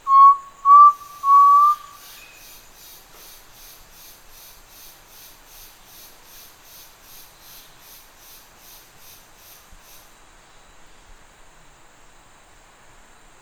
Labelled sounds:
Undulated Tinamou (Crypturellus undulatus)
- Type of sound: song